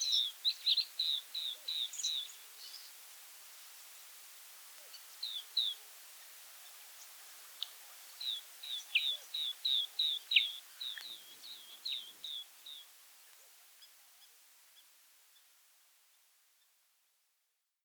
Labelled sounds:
African Green Bee-eater (Merops viridissimus)
- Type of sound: song